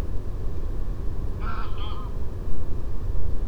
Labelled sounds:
Greylag Goose (Anser anser)
- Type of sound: flight call, nocturnal flight call
- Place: Feuguerolles-Bully (Feuguerolles bourg), Calvados, Normandie, France
- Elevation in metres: 60
- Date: 2024-01-29 03:14